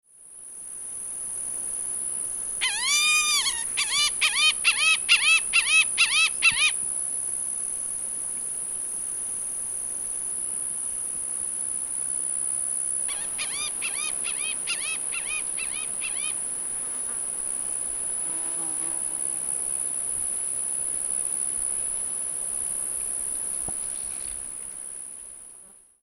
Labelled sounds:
White-tailed Hawk (Geranoaetus albicaudatus)
- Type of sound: call, call by a flying bird
- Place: Iracoubo, savane Trou Poissons, French Guiana
- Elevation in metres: 5
- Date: 2011-03-23